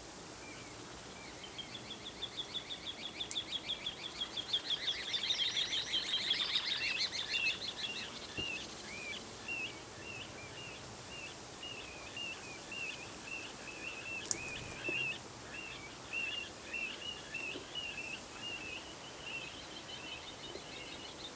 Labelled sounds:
Little Ringed Plover (Charadrius dubius)